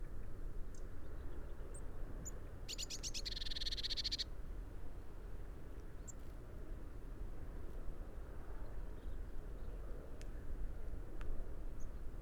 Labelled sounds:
Eurasian Blue Tit (Cyanistes caeruleus)
- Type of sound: call
- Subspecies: obscurus
- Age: adult
- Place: Ryedale District (near West Lutton), North Yorkshire, England, United Kingdom
- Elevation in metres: 100
- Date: 2020-01-28 07:52